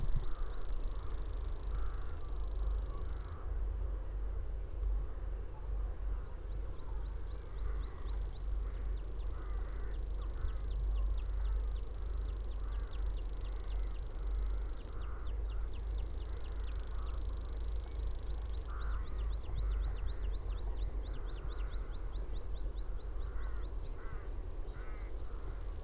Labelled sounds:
Common Grasshopper Warbler (Locustella naevia)
- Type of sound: song
- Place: Ireland (near Cahore Point), Wexford, County Wexford, Ireland
- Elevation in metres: 10
- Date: 2021-04-29 20:00